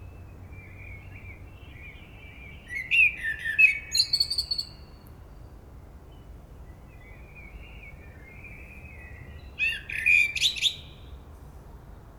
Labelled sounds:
Common Blackbird (Turdus merula)
- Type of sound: song